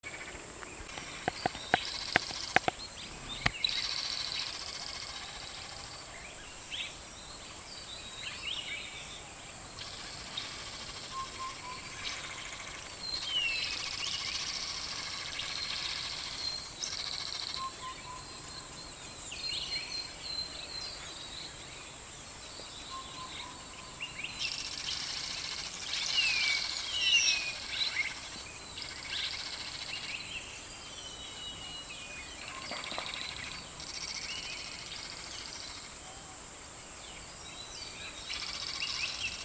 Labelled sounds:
Striated Swallow (Cecropis striolata)
- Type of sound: call
- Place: Tatkon, Yamethin, Naypyidaw Union Territory, Myanmar
- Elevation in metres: 440
- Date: 2015-10-27 08:30